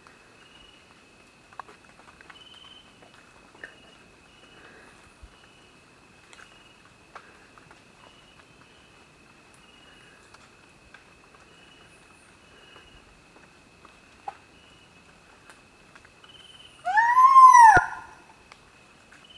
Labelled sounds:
Black-banded Owl (Strix huhula)
- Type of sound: call